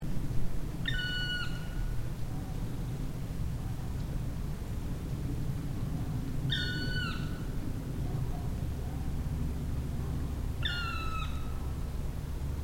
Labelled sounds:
Black Woodpecker (Dryocopus martius)
- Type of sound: call
- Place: Rammert, Tübingen-Bühl, Baden-Württemberg, Germany
- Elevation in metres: 410
- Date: 2011-07-31 12:55